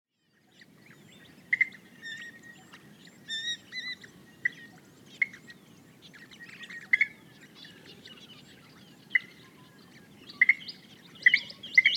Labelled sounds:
Singing Honeyeater (Gavicalis virescens)
- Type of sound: call, song
- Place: Paroo Darling National Park, New South Wales, Australia
- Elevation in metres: 120
- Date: 2021-10-03 09:00